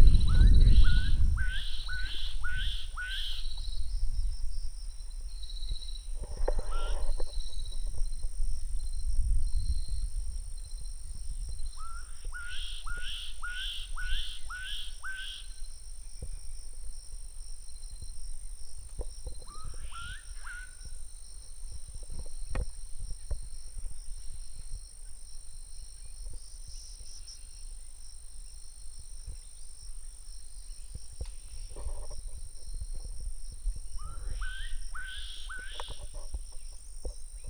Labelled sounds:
Black-capped Donacobius (Donacobius atricapilla)
- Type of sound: duet
- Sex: female, male
- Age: adult
- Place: Canaã dos Carajás, State of Pará, Brazil
- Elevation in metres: 700
- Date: 2024-02-22 17:43